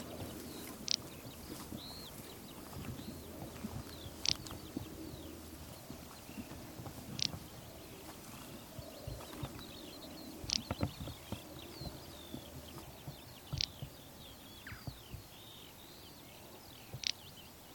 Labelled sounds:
Little Bustard (Tetrax tetrax)
- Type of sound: song
- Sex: male
- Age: adult
- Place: Saint-Martin-de-Crau, Bouches-du-Rhône, Provence-Alpes-Côte d'Azur, France
- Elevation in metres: 10
- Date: 2021-05-15 08:00